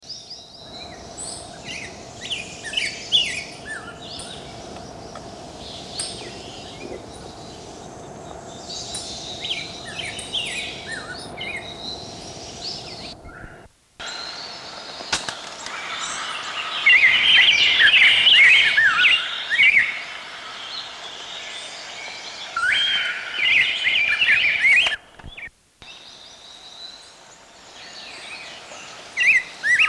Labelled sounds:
Golden Grosbeak (Pheucticus chrysogaster)
- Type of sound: song
- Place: near Sozoranga, Loja, Ecuador
- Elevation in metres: 1000
- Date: 1991-02-05
- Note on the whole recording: Previously published on AVoCet as AV10220. Certainty: 100%. ID determined by: seen. GPS: Google Earth